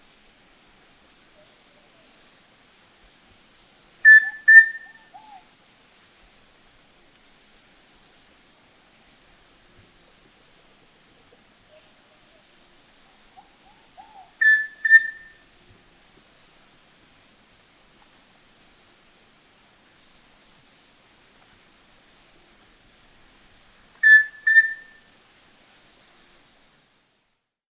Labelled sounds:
Rufous-breasted Antthrush (Formicarius rufipectus)
- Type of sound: song